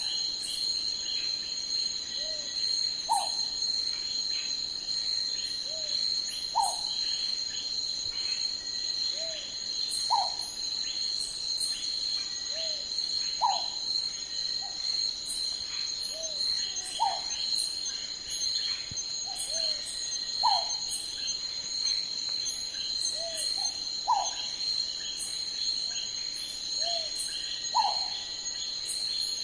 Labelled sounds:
Luzon Hawk-Owl (Ninox philippensis)
- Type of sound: song